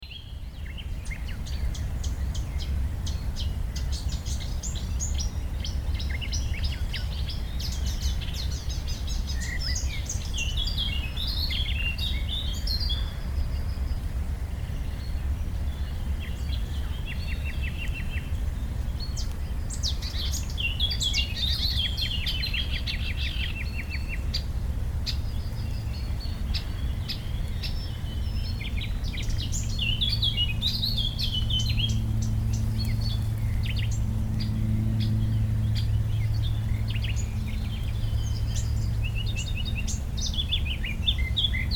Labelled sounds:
Marsh Warbler (Acrocephalus palustris)
- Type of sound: song
- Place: Pregnin, Ain, France
- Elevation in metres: 450
- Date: 2012-06-07 09:00